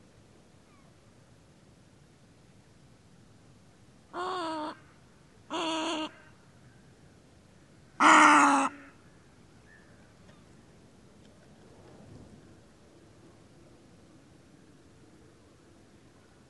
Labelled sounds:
Little Egret (Egretta garzetta)
- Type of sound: flight call
- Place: Barleycove, County Cork, Ireland
- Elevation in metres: 0
- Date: 2022-12-10 08:00